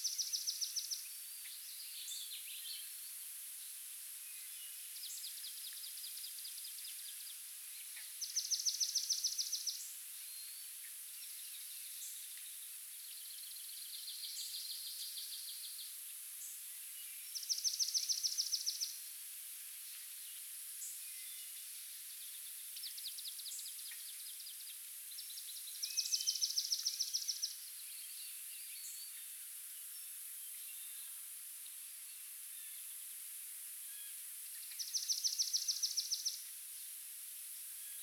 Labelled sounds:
Swamp Sparrow (Melospiza georgiana)
- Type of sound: song